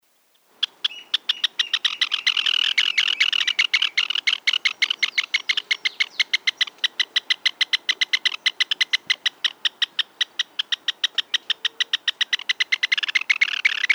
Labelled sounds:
Great Xenops (Megaxenops parnaguae)
- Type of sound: call, song
- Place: Palmeiras, Chapada Diamantina, Bahia., Brazil
- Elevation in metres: 750
- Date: 1999-05-05 10:55